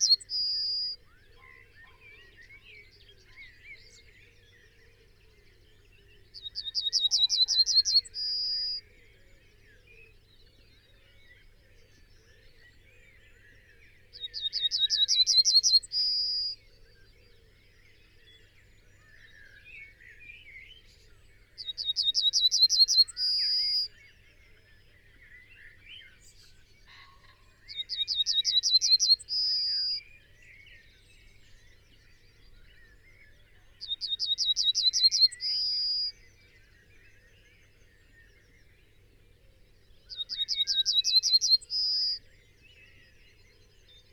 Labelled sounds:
Yellowhammer (Emberiza citrinella)
- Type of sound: song